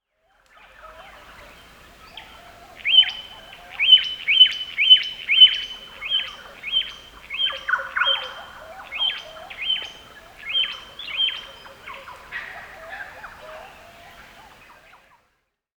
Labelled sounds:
Leaden Flycatcher (Myiagra rubecula)
- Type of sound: song
- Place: Mango Lagoon, Oyala-Thumotang NP, Queensland, Australia
- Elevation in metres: 80
- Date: 2018-08-30 09:30